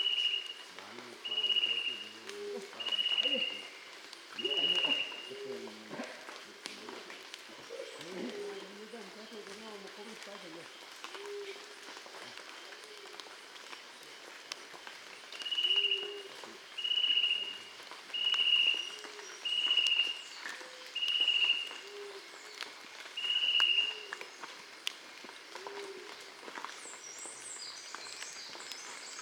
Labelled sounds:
Chestnut-breasted Cuckoo (Cacomantis castaneiventris)
- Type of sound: song